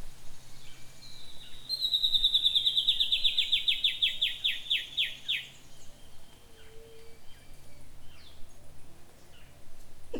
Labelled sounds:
White-bellied Antbird (Myrmeciza longipes)
- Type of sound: song
- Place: Venadillo. Vereda Limones, Colombia
- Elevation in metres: 260
- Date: 2013-10-23 11:00